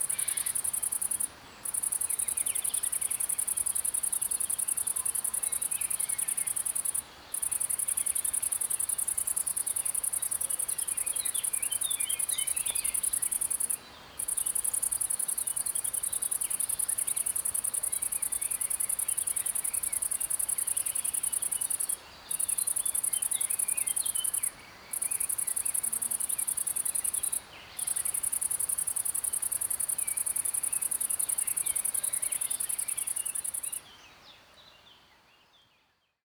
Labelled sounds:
Great Green Bush-cricket (Tettigonia viridissima)
- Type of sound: calling song